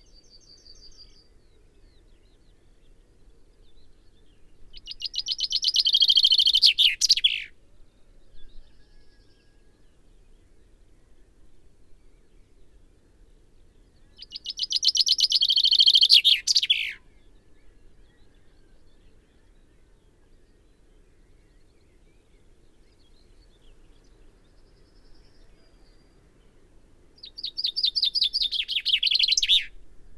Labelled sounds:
Common Chaffinch (Fringilla coelebs)
- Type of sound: song